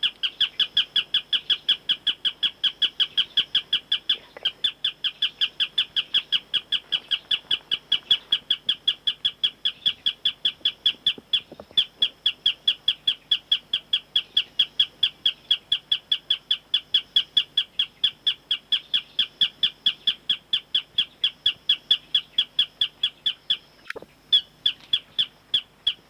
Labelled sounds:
Madagascar Flufftail (Sarothrura insularis)
- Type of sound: song